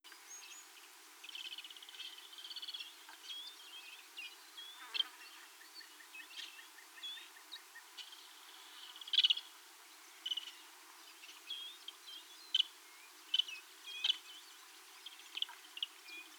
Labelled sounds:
Vulturine Guineafowl (Acryllium vulturinum)
- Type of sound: call, song
- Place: Near Elephant Bedroom Camp, Samburu National Reserve, Samburu County, Kenya
- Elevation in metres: 850
- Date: 2019-07-11 07:22
- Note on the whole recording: Large flock moving slowly through dry savannah. Recording extracted from camera video. Amplified, notch filter applied at 500-600 kHz to remove aircraft noise, sound below 300 kHz removed to reduce camera noise using Audacity